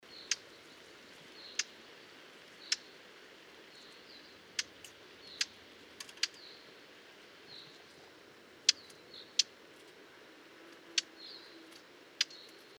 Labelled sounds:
Lesser Whitethroat (Curruca curruca)
- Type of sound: call
- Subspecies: blythi
- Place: near Akku, Kazakhstan
- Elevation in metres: 170
- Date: 2011-05-14 07:20